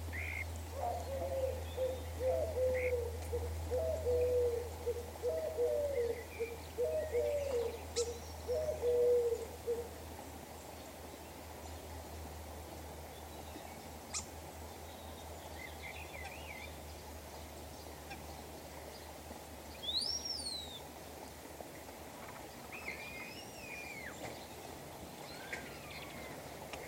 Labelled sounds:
Common Starling (Sturnus vulgaris)